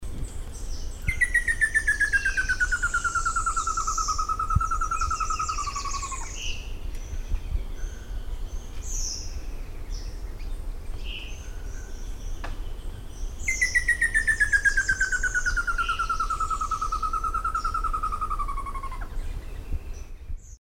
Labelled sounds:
Slaty Bristlefront (Merulaxis ater)
- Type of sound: call
- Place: Jaguareguava valley, Bertioga, São Paulo State, Brazil
- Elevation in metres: 10
- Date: 2006-10-30